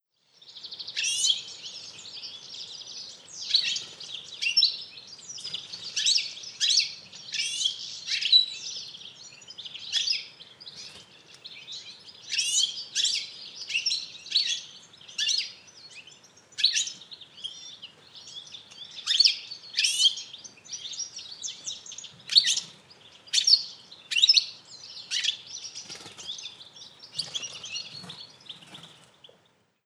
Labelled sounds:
European Goldfinch (Carduelis carduelis)
- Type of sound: call
- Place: Umeå stad, Västerbottens län, Sweden
- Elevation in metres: 10
- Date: 2021-10-31 09:30